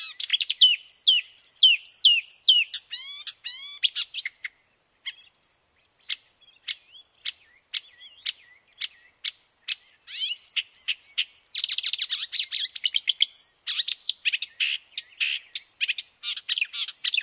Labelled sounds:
Marsh Warbler (Acrocephalus palustris)